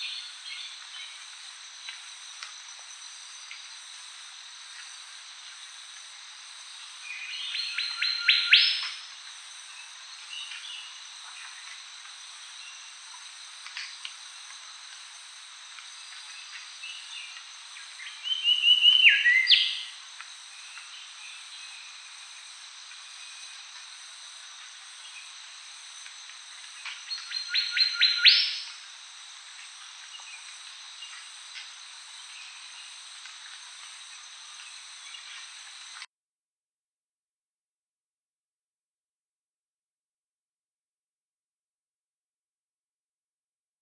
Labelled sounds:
Mangrove Whistler (Pachycephala cinerea)
- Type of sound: song